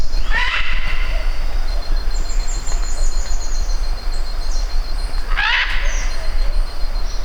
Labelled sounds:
Military Macaw (Ara militaris)
- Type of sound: call
- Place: Wild Sumaco Lodge, Cantón Archidona, Napo, Ecuador
- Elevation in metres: 1500
- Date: 2024-03-05 09:23